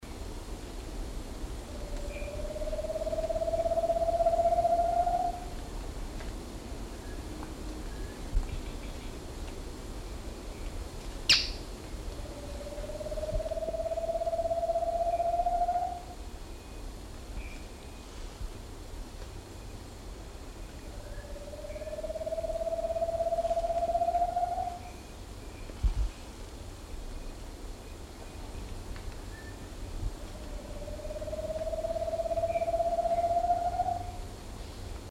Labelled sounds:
Undulated Antpitta (Grallaria squamigera)
- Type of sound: song
- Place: Finca Yerbabuenal (sobre Toche), canon del rio Toche, Tolima, Colombia
- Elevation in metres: 2400
- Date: 1998-06-22 16:28
- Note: Second individual at the same site. Too: alarm call from Myiornis senilis